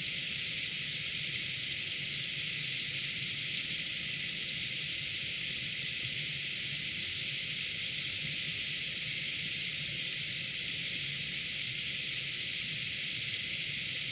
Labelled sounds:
White-throated Dipper (Cinclus cinclus)